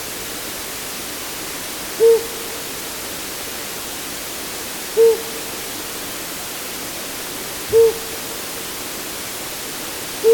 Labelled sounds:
Flammulated Owl (Psiloscops flammeolus)
- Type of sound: song